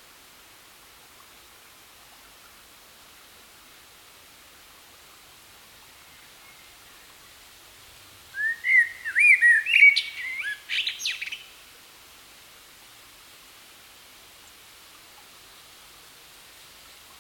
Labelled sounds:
Common Blackbird (Turdus merula)
- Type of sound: song